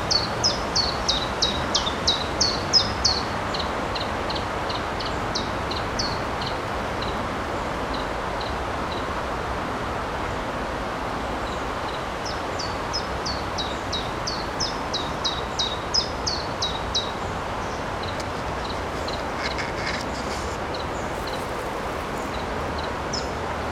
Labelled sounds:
Common Chiffchaff (Phylloscopus collybita)